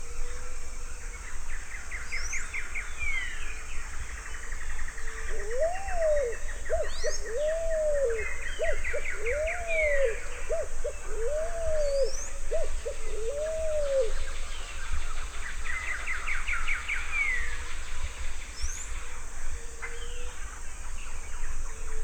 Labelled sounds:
Pale-vented Pigeon (Patagioenas cayennensis)
- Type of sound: song
- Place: Estancia El Ciervo, campo 1, Bolivia
- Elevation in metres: 170
- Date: 2015-09-07 06:50
- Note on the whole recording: A single bird perched openly in crown of a Cecropia tree in Mauritia palm swamp